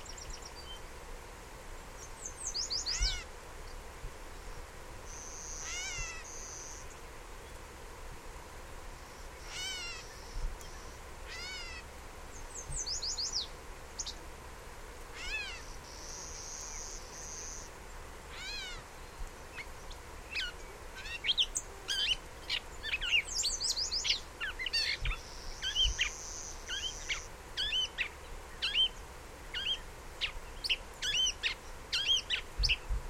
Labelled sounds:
Grey Catbird (Dumetella carolinensis)
- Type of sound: song